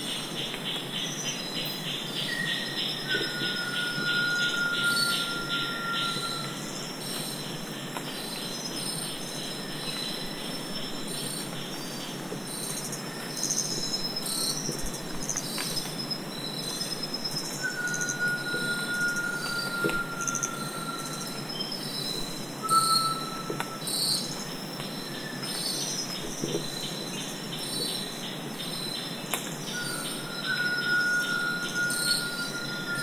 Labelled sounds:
White-winged Potoo (Nyctibius leucopterus)
- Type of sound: song